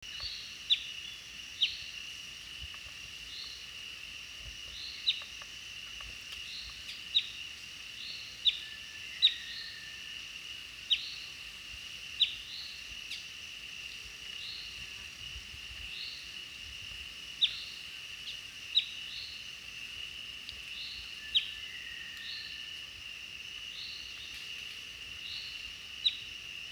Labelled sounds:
Guianan Tyrannulet (Zimmerius acer)
- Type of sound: call
- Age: adult
- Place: Açailândia, Açailândia, Maranhão, Brazil
- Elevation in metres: 240
- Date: 2019-02-15 05:30
- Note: FCF 2629